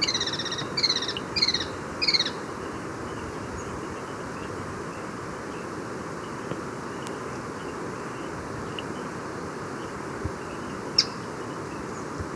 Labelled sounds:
Ash-colored Tapaculo (Myornis senilis)
- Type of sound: song